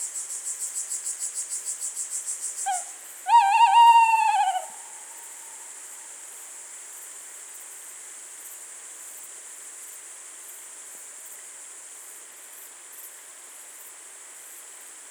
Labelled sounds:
Tawny Owl (Strix aluco)